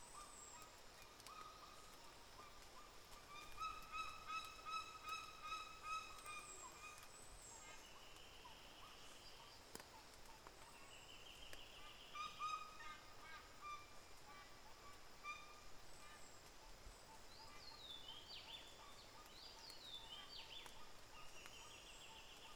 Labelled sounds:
Crested Guan (Penelope purpurascens)
- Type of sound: call